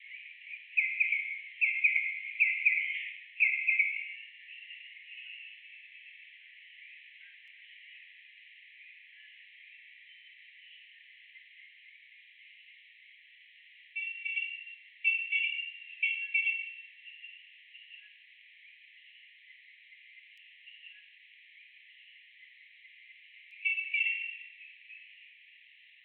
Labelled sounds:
Greater Racket-tailed Drongo (Dicrurus paradiseus)
- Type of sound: song
- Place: Tambon Thap Kwang, Amphoe Kaeng Khoi, Chang Wat Saraburi, Thailand
- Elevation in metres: 50
- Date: 2017-01-21 06:00